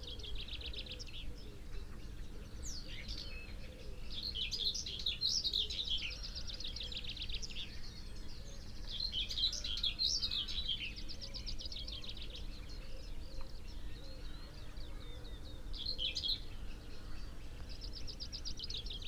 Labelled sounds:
Common Whitethroat (Curruca communis)
- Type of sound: song